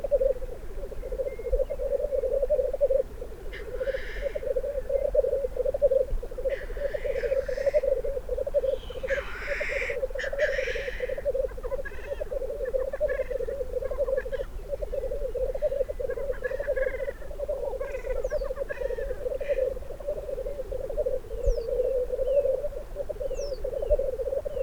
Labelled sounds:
Black Grouse (Lyrurus tetrix)
- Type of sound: call, song
- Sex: male
- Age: adult
- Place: Llandegla, Denbighshire, Wales, United Kingdom
- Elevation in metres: 420
- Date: 2018-03-25 06:30
- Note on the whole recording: Recording of lek including flutter jumps at 0:47. Exact location not shown (it is tagged as the RSPB hide). No filtering or amplification. Recorded with Olympus LS12 and Sennheiser ME66 on a perfectly clear morning. The lek was attended by 19 Blackcock. Grey hens were neither seen nor heard